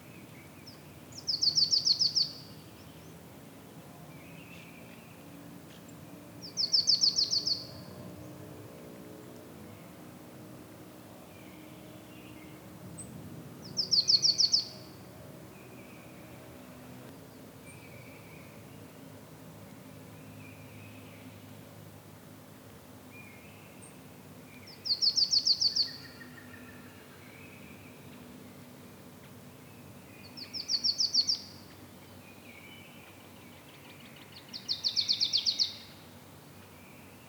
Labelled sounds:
Marsh Tit (Poecile palustris)
- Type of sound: song